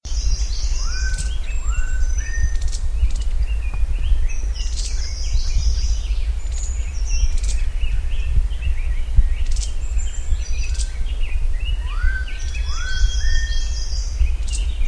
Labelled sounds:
Golden-breasted Fulvetta (Lioparus chrysotis)
- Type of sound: call
- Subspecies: swinhoii
- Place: Hunan province, Ba Da Gong Shan, China
- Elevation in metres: 1700
- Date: 2010-06-04